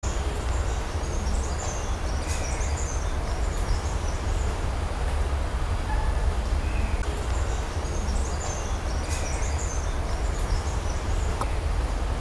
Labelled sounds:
Crimson-backed Sunbird (Leptocoma minima)
- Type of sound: song
- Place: Bardez (near Calangute), North Goa, Goa, India
- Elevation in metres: 10
- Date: 2013-11-28 11:00